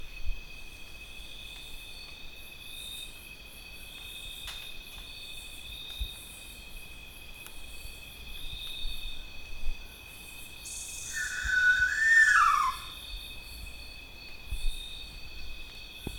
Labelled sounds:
Brown Wood Owl (Strix leptogrammica)
- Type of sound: call, screech
- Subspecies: caligata
- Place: Hainan, China
- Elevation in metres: 950
- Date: 2018-12-22 21:30